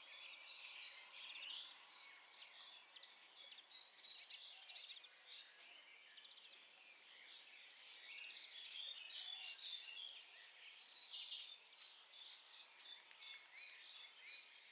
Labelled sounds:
Marsh Warbler (Acrocephalus palustris)
- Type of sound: song